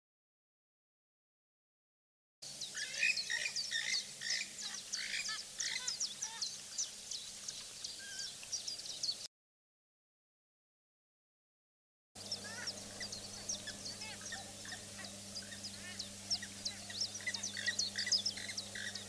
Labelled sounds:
Western Swamphen (Porphyrio porphyrio)
- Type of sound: call